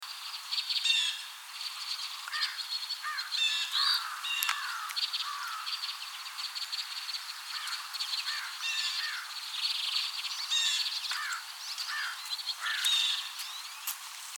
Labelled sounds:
Two-barred Crossbill (Loxia leucoptera)
- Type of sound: call
- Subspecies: leucoptera
- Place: Phoenix NY, USA, United States
- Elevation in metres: 100
- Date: 2008-11-27 10:00
- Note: A flock of about 400 birds